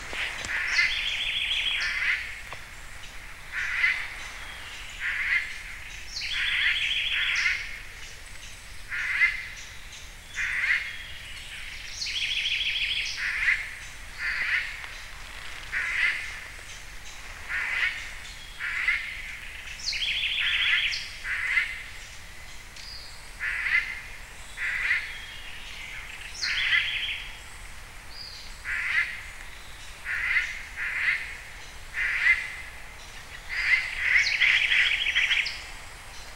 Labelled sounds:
Azure-hooded Jay (Cyanolyca cucullata)
- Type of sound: call
- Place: Lagos de Montebello, Chiapas, Mexico
- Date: 2003-04-12 08:30
- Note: ID certainty 100%. (Archiv. tape 164 side B track 33 seq. A)